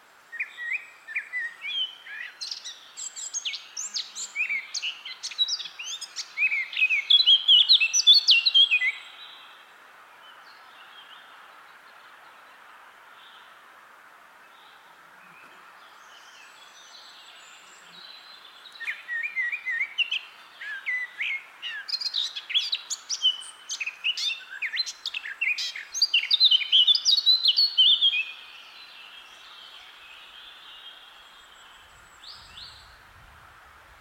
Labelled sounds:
Eurasian Blackcap (Sylvia atricapilla)
- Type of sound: song